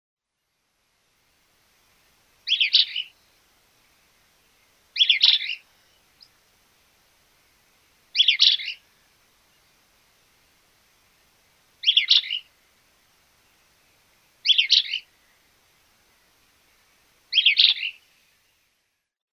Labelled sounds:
Small-billed Elaenia (Elaenia parvirostris)
- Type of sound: song
- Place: Estancia El Potrero (casco), Gualeguaychu_Entre Rios, Argentina